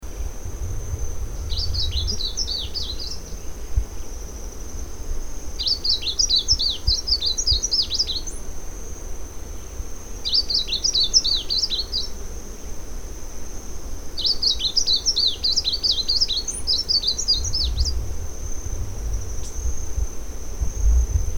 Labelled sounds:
Blackish-blue Seedeater (Amaurospiza moesta)
- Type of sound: song
- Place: Forestal Belga (Cruce Caballero), San Pedro, Misiones, Argentina
- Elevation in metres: 420
- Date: 2019-10-10 10:00
- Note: BLL512-63 "AVES ARGENTINAS/AOP Inventario Fauna"